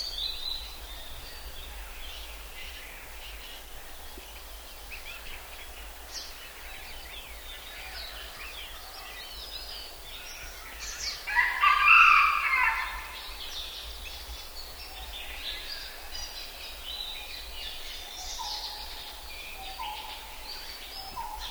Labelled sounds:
Red Junglefowl (Gallus gallus)
- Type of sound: call